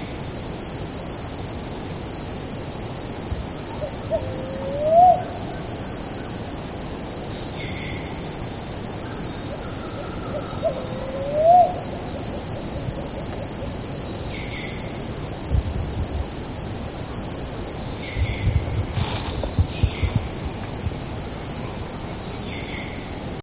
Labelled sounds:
Great Cuckoo-Dove (Reinwardtoena reinwardti)
- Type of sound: song